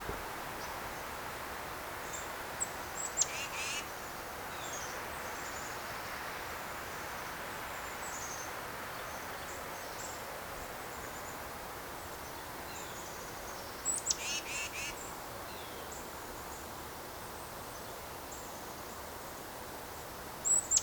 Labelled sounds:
Tufted Titmouse (Baeolophus bicolor)
- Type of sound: call
- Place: Tredyffrin Township (near Wayne), Chester County, Pennsylvania, United States
- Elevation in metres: 50
- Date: 2017-01-18 10:00